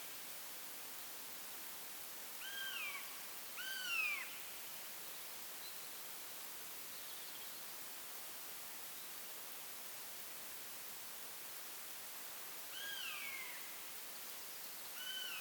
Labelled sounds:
Eurasian Jay (Garrulus glandarius)